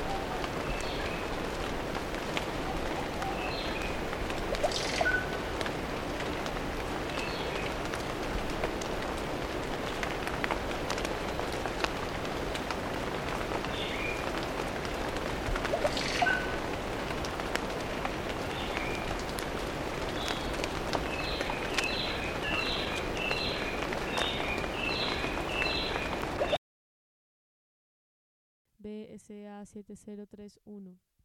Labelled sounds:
Russet-backed Oropendola (Psarocolius angustifrons)